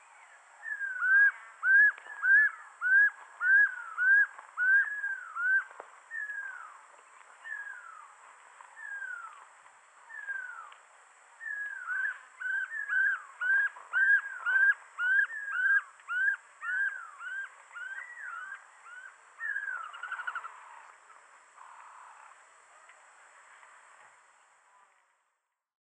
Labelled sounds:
Pearl-spotted Owlet (Glaucidium perlatum)
- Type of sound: song